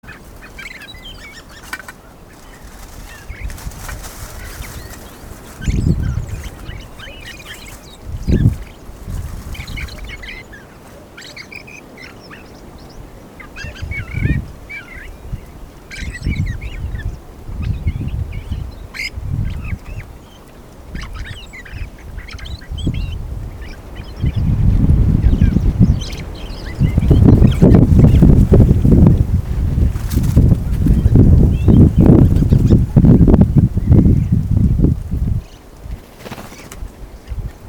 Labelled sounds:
Dusky Thrush (Turdus eunomus)
- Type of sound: call, subsong
- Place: Sibirtsevo, Chernigovskiy rayon, Primorskiy kray, Russian Federation
- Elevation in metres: 70
- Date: 2015-04-24 19:30